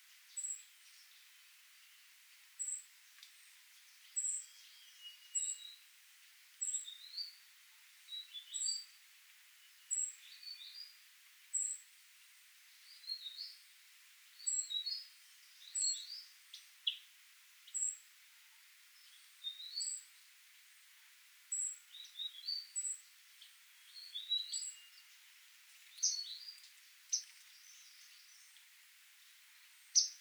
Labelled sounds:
Ferruginous Flycatcher (Muscicapa ferruginea)
- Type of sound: call